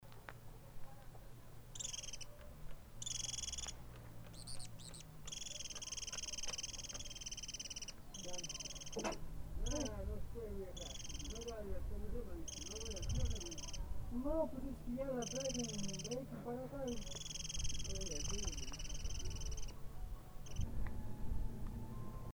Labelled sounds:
Plain-mantled Tit-Spinetail (Leptasthenura aegithaloides)
- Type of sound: song
- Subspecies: berlepschi
- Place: Lagunillas, Ruta 7, Jujuy, Argentina
- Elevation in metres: 3500
- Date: 2012-02-13 13:00